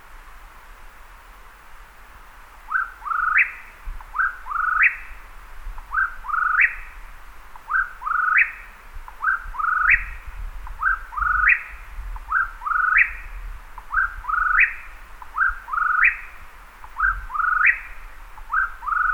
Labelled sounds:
Mexican Whip-poor-will (Antrostomus arizonae)
- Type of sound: song